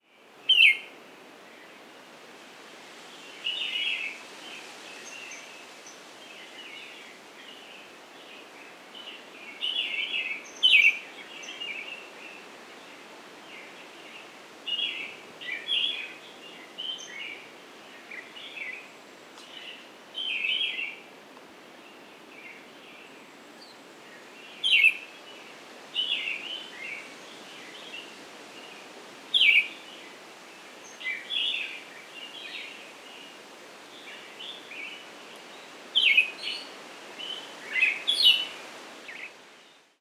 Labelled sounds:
Red-whiskered Bulbul (Pycnonotus jocosus)
- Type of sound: song
- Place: Forêt de Mare Longue, Saint-Philippe, Reunion Island, France
- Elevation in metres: 200
- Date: 2017-09-27 17:20